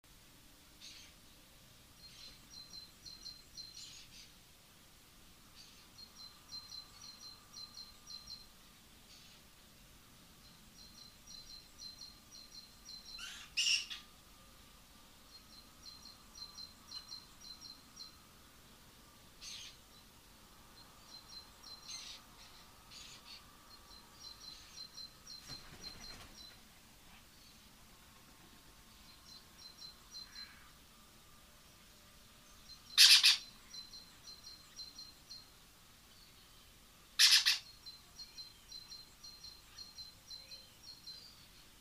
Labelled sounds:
Lesser Kestrel (Falco naumanni)
- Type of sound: call, flight call
- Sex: female, male
- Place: la lantejuela, sevilla, andalucía, Spain
- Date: 2016-03-17
- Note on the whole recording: parte 4 de 15. Grabación realizada en una sala de un cortijo semiderrumbado en la que al menos se están disputando 4 huecos donde criar. En este momento las parejas se acaban de formar y se están haciendo con los sitios de nidificación, por lo cual hay frecuentes peleas. También se escuchan ceremonias de cortejo y cópulas. Una pareja de abubillas también ronda la zona, y algunas grajillas, éstas últimas desacostumbradamente silentes. La zona de la Lantejuela cuenta con bastantes cortijos en ruinas rodeados de olivar de secano y trigales que son un importante reducto para estos falcónidos